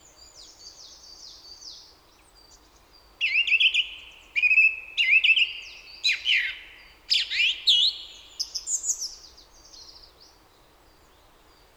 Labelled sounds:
Song Thrush (Turdus philomelos)
- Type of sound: song